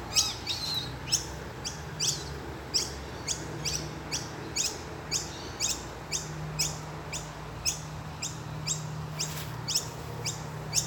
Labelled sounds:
Noisy Miner (Manorina melanocephala)
- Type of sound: begging call